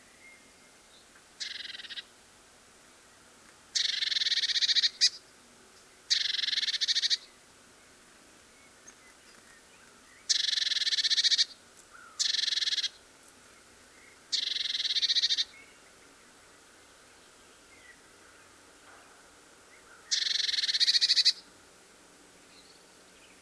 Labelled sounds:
Eurasian Blue Tit (Cyanistes caeruleus)
- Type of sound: call